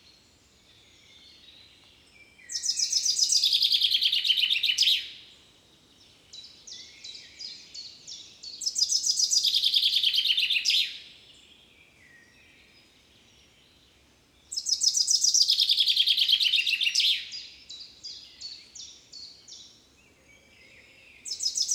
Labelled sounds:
Common Chaffinch (Fringilla coelebs)
- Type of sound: song